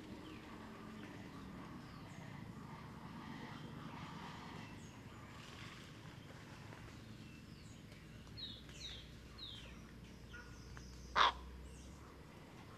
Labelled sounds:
Colombian Chachalaca (Ortalis columbiana)
- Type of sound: song